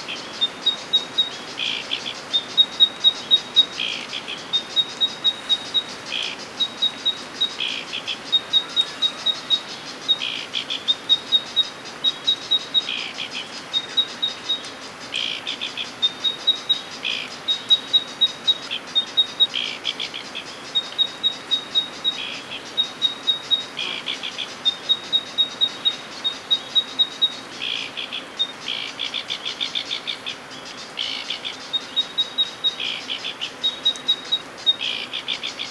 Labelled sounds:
Sharpe's Akalat (Sheppardia sharpei)
- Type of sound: alarm call